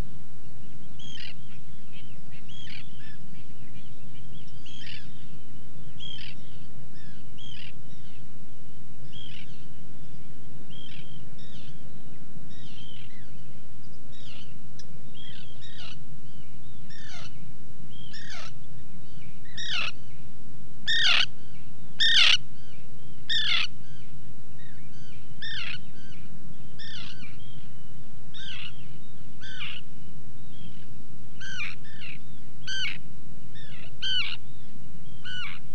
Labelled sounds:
Arctic Tern (Sterna paradisaea)
- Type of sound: flight call